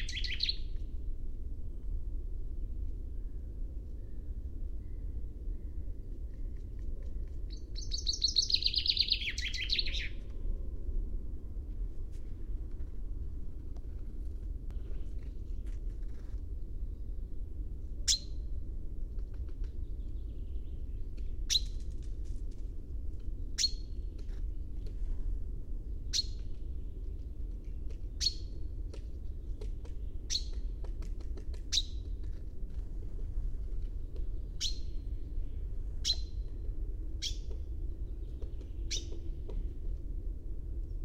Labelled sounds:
Common Chaffinch (Fringilla coelebs)
- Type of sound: song